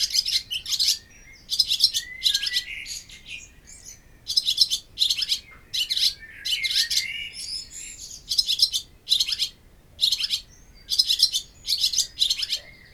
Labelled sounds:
Barn Swallow (Hirundo rustica)
- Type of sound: song